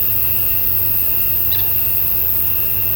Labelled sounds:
Common Moorhen (Gallinula chloropus)
- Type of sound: nocturnal flight call
- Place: Sare, Pyrénées-Atlantiques, Nouvelle-Aquitaine, France
- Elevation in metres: 440
- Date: 2021-09-08 00:00